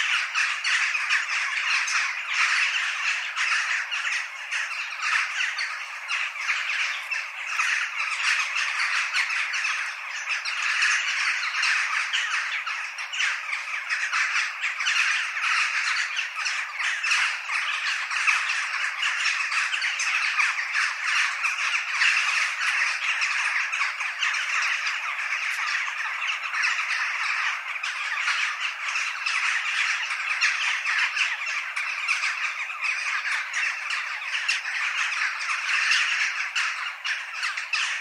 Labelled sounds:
Western Jackdaw (Coloeus monedula)
- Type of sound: call